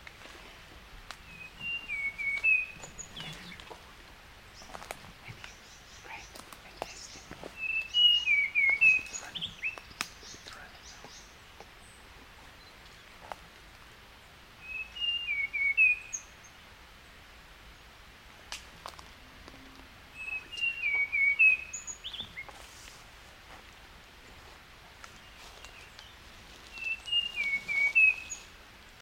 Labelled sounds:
Orange Ground Thrush (Geokichla gurneyi)
- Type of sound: song